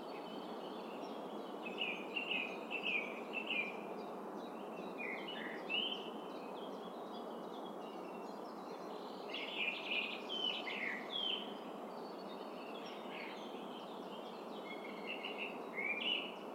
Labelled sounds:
Song Thrush (Turdus philomelos)
- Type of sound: song